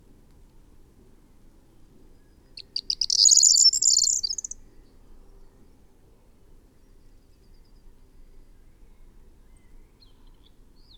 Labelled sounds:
Corn Bunting (Emberiza calandra)
- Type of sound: song
- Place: Ryedale District (near Helperthorpe), North Yorkshire, England, United Kingdom
- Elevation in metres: 80
- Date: 2013-06-14 21:07